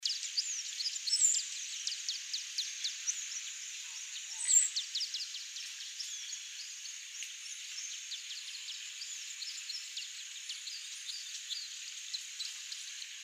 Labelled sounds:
Wine-throated Hummingbird (Selasphorus ellioti)
- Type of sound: song
- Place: Campamento El Triunfo, Chiapas, Mexico
- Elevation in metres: 1900
- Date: 2015-03-23 08:39